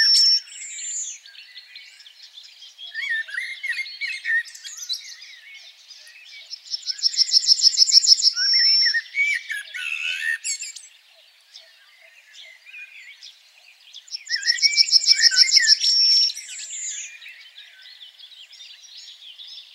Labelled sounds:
Yellowhammer (Emberiza citrinella)
- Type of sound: song